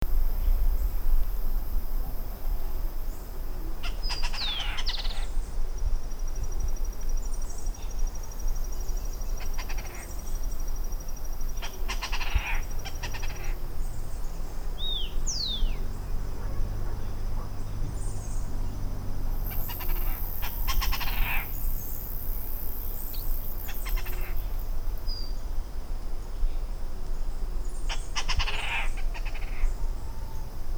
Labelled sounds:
Squirrel Cuckoo (Piaya cayana)
- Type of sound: call
- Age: adult
- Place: Distrito Metropolitano de Quito, Pichincha, Parroquia Nanegalito, Nueva Granada, Hacienda Los Yumbos, Ecuador
- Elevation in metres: 1600
- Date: 2021-10-17 11:53